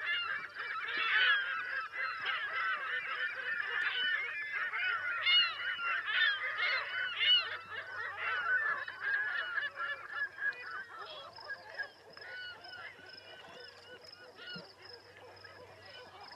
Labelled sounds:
California Gull (Larus californicus)
- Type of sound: call